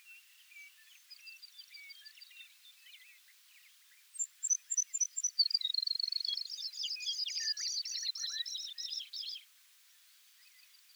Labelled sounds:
Sprague's Pipit (Anthus spragueii)
- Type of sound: flight song